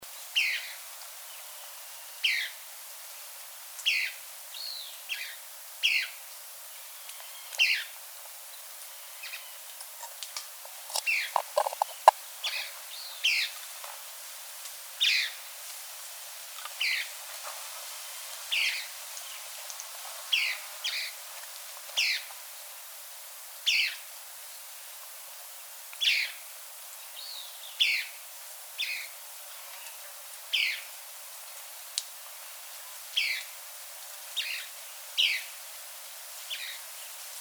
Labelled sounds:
Belted Flycatcher (Xenotriccus callizonus)
- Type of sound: call
- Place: Cañon del Sumidero, Chiapas, Mexico
- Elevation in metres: 1300
- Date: 2000-03-13 08:50
- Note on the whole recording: Calls from two birds in response to playback. Midstory of deciduous vegetation